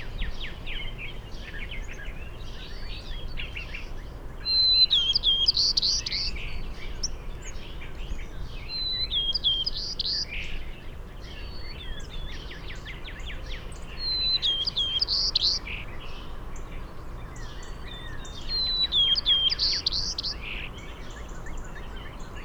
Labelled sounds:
White-crowned Sparrow (Zonotrichia leucophrys)
- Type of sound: song